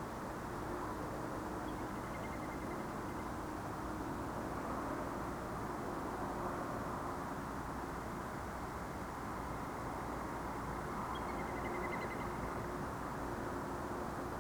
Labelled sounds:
Little Grebe (Tachybaptus ruficollis)
- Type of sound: nocturnal flight call